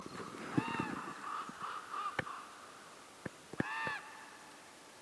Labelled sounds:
Northern Raven (Corvus corax)
- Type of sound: call
- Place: Nipissing, Unorganized, South Part, Nipissing District, Ontario, Canada
- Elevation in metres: 500
- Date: 2015-07-16 08:30
- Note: Calling from Mizzy Lake trail